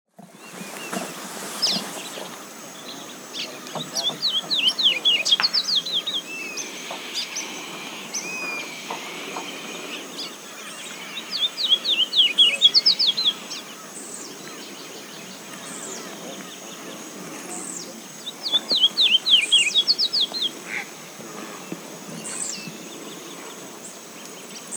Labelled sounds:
Masked Yellowthroat (Geothlypis aequinoctialis)
- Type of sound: song
- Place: Island near mouth of Rio Madeira, State of Amazonas, Brazil
- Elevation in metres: 10
- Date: 2017-09-21 06:30
- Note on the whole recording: Natural song from a male perched in a small tree at bank of island in open mid-aged flooded island habitat